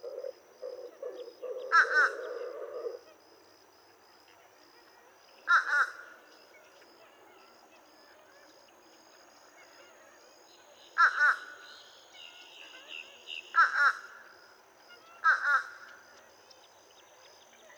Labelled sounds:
Fish Crow (Corvus ossifragus)
- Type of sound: call